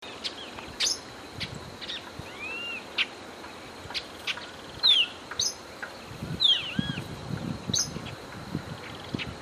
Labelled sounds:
Greyish Baywing (Agelaioides badius)
- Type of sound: call
- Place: Içara, Içara, Santa Catarina, Brazil
- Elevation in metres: 50
- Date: 2011-08-18 06:30